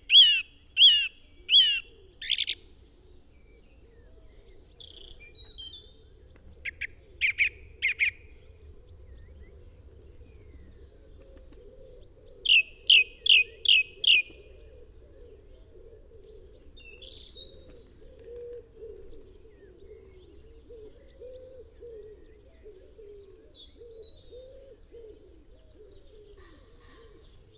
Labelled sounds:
Song Thrush (Turdus philomelos)
- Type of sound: song